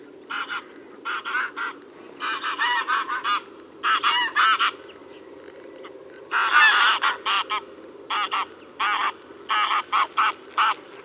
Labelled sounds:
Greylag Goose (Anser anser)
- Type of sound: call
- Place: Località Spergolaia, Alberese, Grosseto, Italy
- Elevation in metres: 0
- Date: 2007-12-21 07:30
- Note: Small flock landing in a meadow